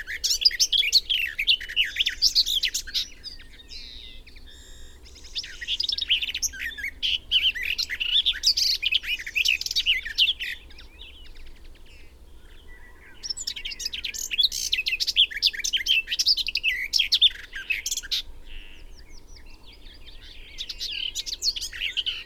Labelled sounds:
Garden Warbler (Sylvia borin)
- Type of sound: song